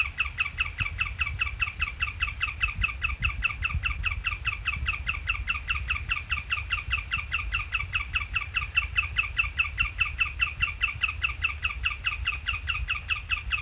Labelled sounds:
El Oro Tapaculo (Scytalopus robbinsi)
- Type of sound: song